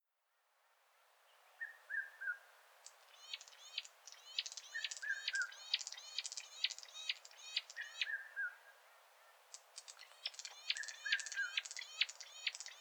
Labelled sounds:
Green-backed Camaroptera (Camaroptera brachyura)
- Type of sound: call
- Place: Tembe Elephant Park, South Africa
- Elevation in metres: 80
- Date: 2018-11-29 05:18
- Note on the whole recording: Bird calling in lodge grounds, within 5 metres of recorder. Amplification Peak -3.0dB, Noise Reduction 12dB, High Pass Filter 500Hz 48dB (to remove wind noise)